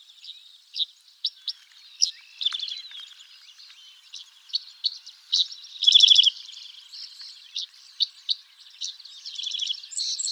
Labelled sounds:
Dickcissel (Spiza americana)